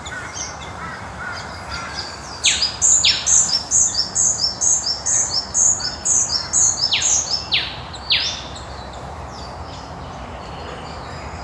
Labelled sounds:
Large-billed Scrubwren (Sericornis magnirostra)
- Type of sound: song
- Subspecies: magnirostra
- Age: adult
- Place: Aspley, Brisbane City, Queensland, Australia
- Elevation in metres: 30
- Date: 2020-06-13 08:56
- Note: song phrase is topped and tailed by song of Eastern Yellow Robin